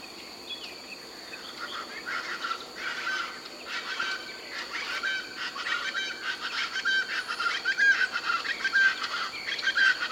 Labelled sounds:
Plain Chachalaca (Ortalis vetula)
- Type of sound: song
- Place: San Juan, Hidalgo County, Texas, United States
- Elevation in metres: 30
- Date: 2022-07-07 18:11